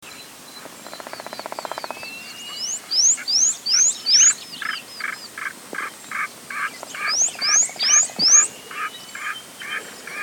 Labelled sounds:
Cape Penduline Tit (Anthoscopus minutus)
- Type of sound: call
- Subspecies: minutus
- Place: Benfontijn Gamereserve, Lejweleputswa, Free State, South Africa
- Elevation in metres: 1200
- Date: 2013-02-11